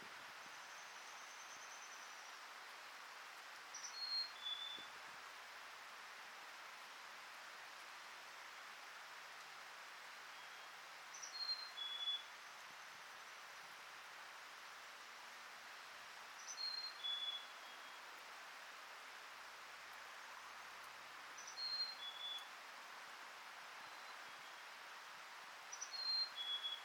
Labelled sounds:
Black-capped Chickadee (Poecile atricapillus)
- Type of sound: song